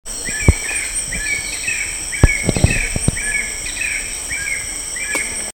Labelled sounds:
Black Nunbird (Monasa atra)
- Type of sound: ? call
- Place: Suriname